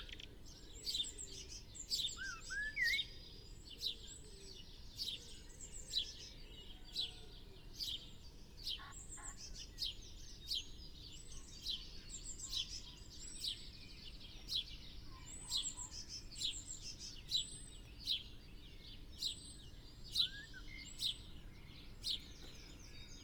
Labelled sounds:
Common Blackbird (Turdus merula)
- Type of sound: song